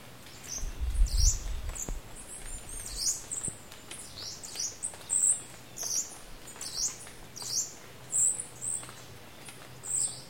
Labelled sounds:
Choco Warbler (Myiothlypis chlorophrys)